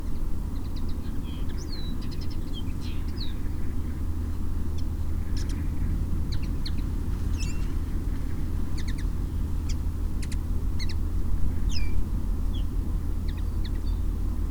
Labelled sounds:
Common Linnet (Linaria cannabina)
- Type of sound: call, flight call
- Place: Great Britain, Dorset, England, United Kingdom
- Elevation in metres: 60
- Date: 2021-04-18 06:12